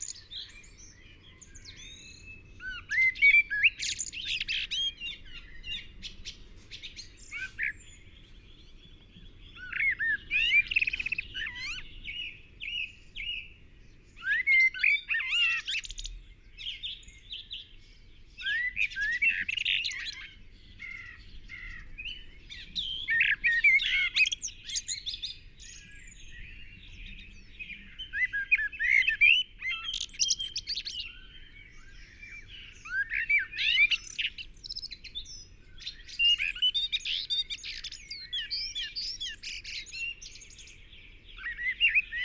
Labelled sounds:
Common Blackbird (Turdus merula)
- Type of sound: song